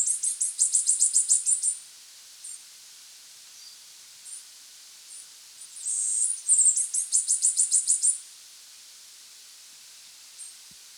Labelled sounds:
Slate-colored Seedeater (Sporophila schistacea)